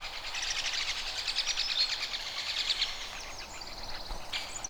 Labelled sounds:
Great Spotted Woodpecker (Dendrocopos major)
- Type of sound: call
- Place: East Hertfordshire District, Hertfordshire, England, United Kingdom
- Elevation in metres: 90
- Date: 2024-03-21 09:17